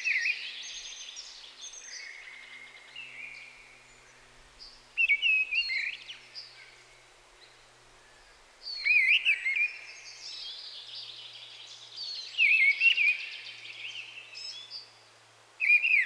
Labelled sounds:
Mistle Thrush (Turdus viscivorus)
- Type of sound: song